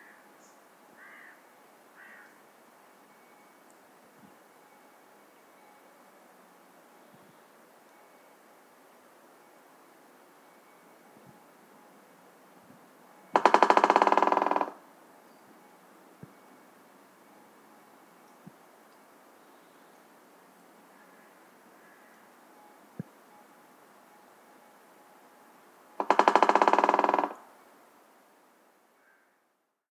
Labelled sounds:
White-backed Woodpecker (Dendrocopos leucotos)
- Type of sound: drumming